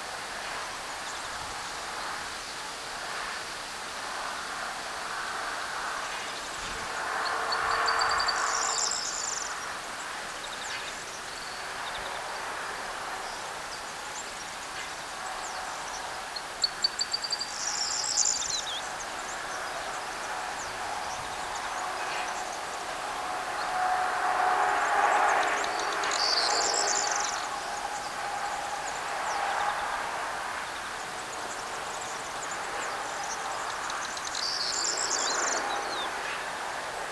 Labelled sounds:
Corn Bunting (Emberiza calandra)
- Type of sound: song